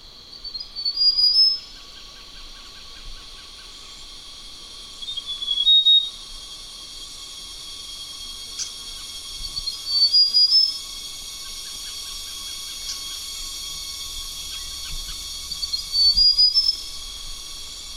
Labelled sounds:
Mountain Tailorbird (Phyllergates cucullatus)
- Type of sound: call